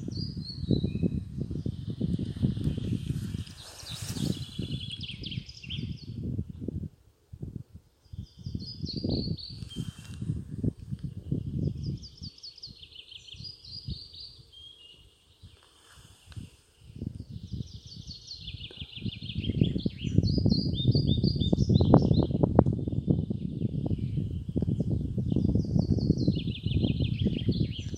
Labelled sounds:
European Pied Flycatcher (Ficedula hypoleuca)
- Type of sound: song